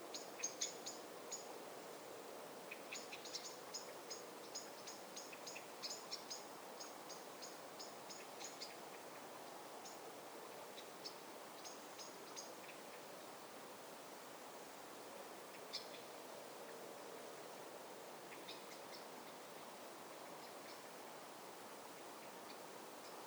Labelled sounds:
Common Blackbird (Turdus merula)